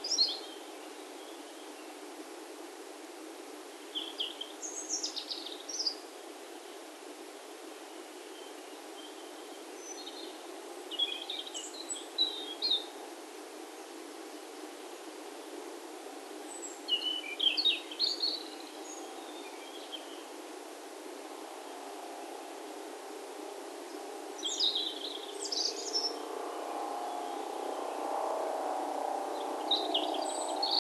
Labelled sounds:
European Robin (Erithacus rubecula)
- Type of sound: song